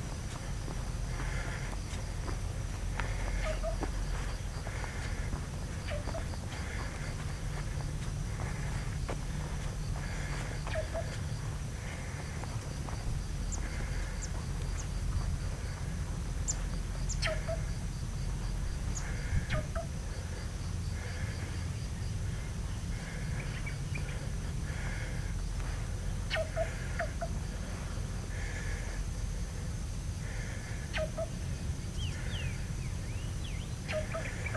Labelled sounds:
Philippine Coucal (Centropus viridis)